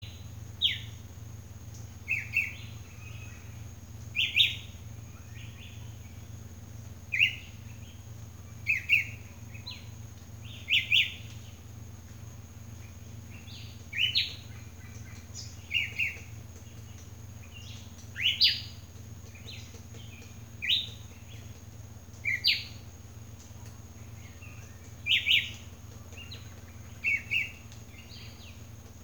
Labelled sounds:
Yucatan Vireo (Vireo magister)
- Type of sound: song
- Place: El Bight, Guanaja, Bay Islands, Honduras
- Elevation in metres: 30
- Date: 2017-02-16 07:00